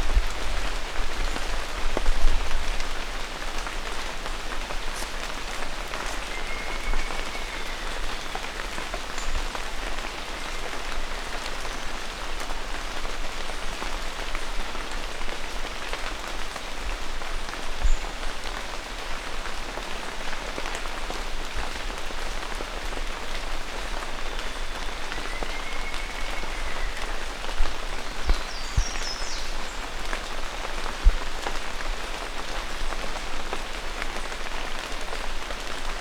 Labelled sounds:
Variegated Antpitta (Grallaria varia)
- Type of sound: song